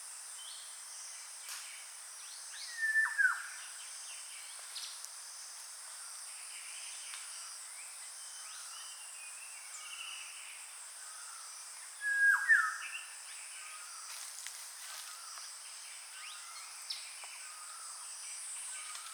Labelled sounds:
Slender-billed Oriole (Oriolus tenuirostris)
- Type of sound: song